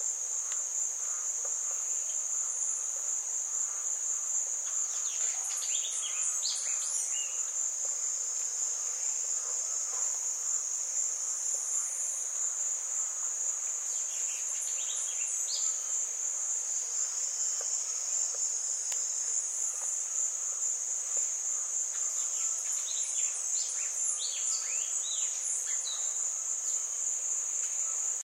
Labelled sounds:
Grey-headed Tanager (Eucometis penicillata)
- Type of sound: song